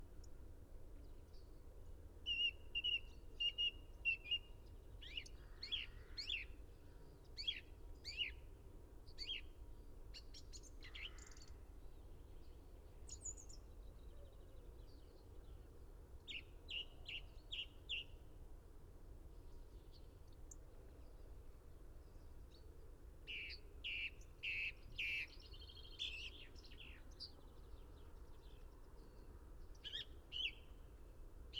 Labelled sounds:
Song Thrush (Turdus philomelos)
- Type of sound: song
- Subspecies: clarkei
- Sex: male
- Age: adult
- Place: Ryedale District (near Helperthorpe), North Yorkshire, England, United Kingdom
- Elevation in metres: 80
- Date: 2020-03-02 07:02
- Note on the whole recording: Song thrush song ... parabolic ... not filtered ... background noise